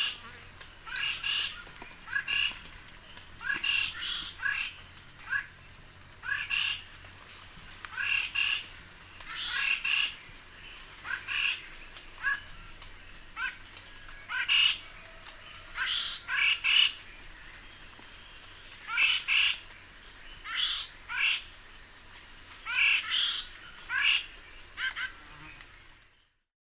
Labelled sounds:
Xavier's Greenbul (Phyllastrephus xavieri)
- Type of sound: call